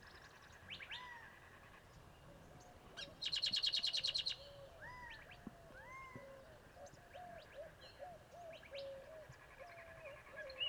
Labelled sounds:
Curve-billed Thrasher (Toxostoma curvirostre)